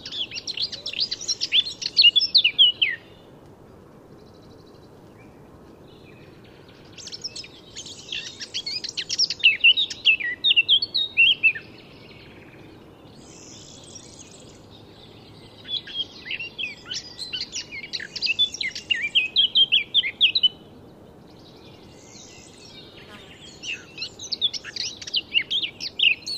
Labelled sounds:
Eurasian Blackcap (Sylvia atricapilla)
- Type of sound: song